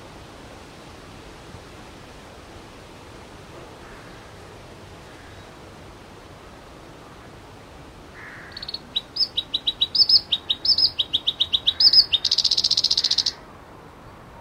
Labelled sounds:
Black-browed Reed Warbler (Acrocephalus bistrigiceps)
- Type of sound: song